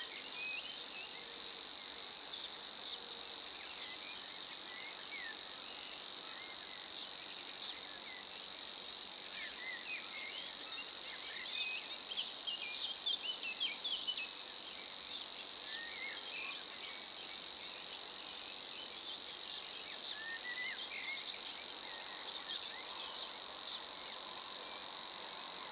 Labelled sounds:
Savi's Warbler (Locustella luscinioides)